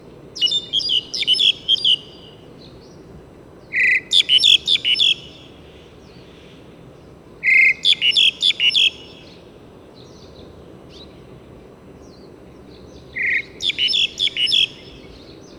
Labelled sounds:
Black-collared Starling (Gracupica nigricollis)
- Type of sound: call
- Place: Jinshan District, Taiwan
- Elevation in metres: 10
- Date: 2021-04-12 18:00